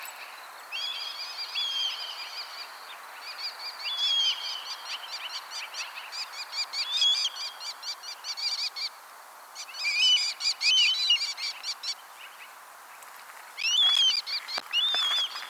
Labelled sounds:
American Kestrel (Falco sparverius)
- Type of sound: alarm call, call, flight call
- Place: Willowbrook, Okanagan-Similkameen, British Columbia, Canada
- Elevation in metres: 380
- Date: 2022-07-20 09:15
- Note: pair/family mobbing away an immature red-tailed hawk